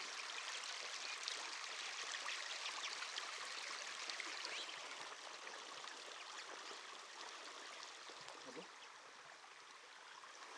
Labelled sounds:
Twite (Linaria flavirostris)
- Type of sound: flight call
- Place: Tugrug, Mankhan, Khovd, Mongolia
- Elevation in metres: 1300
- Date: 2022-08-26 09:00